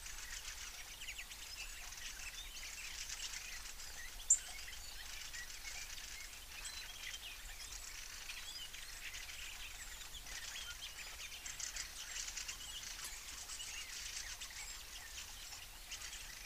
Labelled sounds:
Mistle Thrush (Turdus viscivorus)